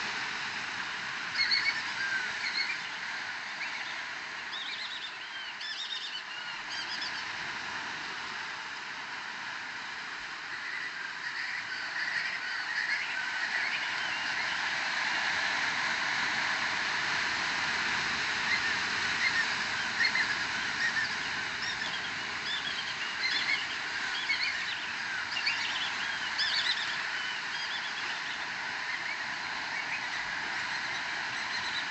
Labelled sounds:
Barolo Shearwater (Puffinus baroli)